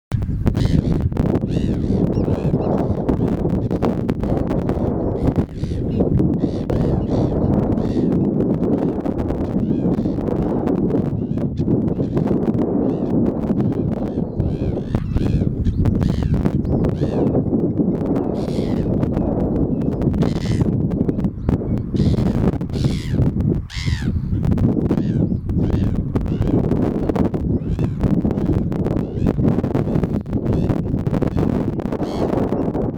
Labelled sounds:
Grey-headed Gull (Chroicocephalus cirrocephalus)
- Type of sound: call
- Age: adult
- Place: Dam on Church str intersection, Kringpad rd, Bloemfontein, Free State, South Africa
- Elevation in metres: 1400
- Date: 2023-11-11 09:00